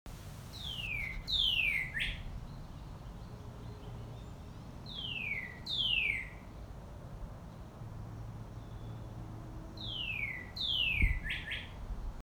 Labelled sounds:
Northern Cardinal (Cardinalis cardinalis)
- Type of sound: song
- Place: Lange Ave NE, Saint Michael, Wright County, Minnesota, United States
- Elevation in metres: 300
- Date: 2016-06-06 18:00